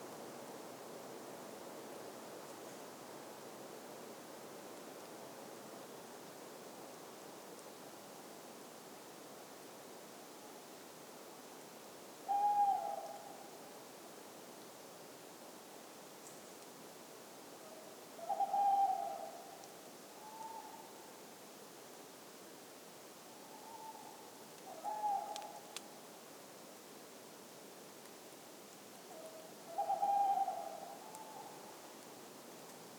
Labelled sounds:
Tawny Owl (Strix aluco)
- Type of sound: song